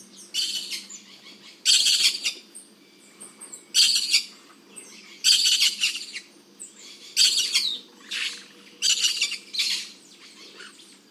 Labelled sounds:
Maroon-bellied Parakeet (Pyrrhura frontalis)
- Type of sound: call
- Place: RPPN Serra Bonita, Camacan, Bahia., Brazil
- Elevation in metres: 850
- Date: 2017-03-25 09:00